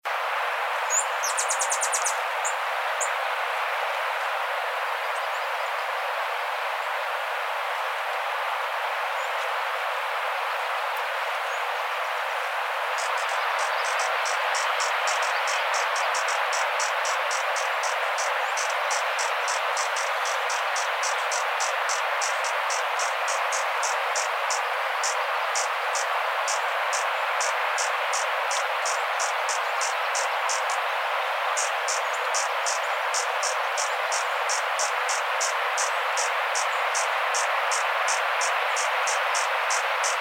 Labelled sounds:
White-bellied Hummingbird (Elliotomyia chionogaster)
- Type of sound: call
- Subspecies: chionogaster
- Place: Pariahuanca, E of town, Junin dept., Peru
- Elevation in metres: 2150
- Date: 2008-06-15 06:05